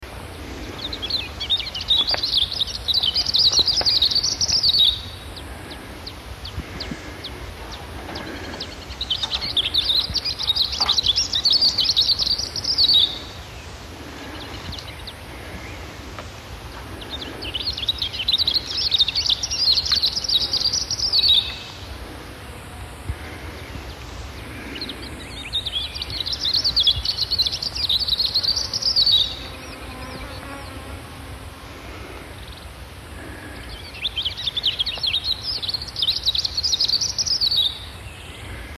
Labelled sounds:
Cape Grassbird (Sphenoeacus afer)
- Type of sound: song
- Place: deHoop Nature Reserve, Western Cape, South Africa
- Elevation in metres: 186
- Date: 2003-09-22